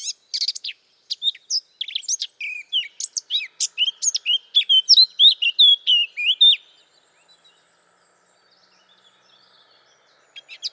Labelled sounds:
Eurasian Blackcap (Sylvia atricapilla)
- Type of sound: song